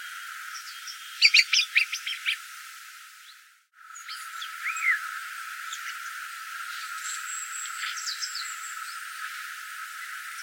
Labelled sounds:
Common Blackbird (Turdus merula)
- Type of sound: subsong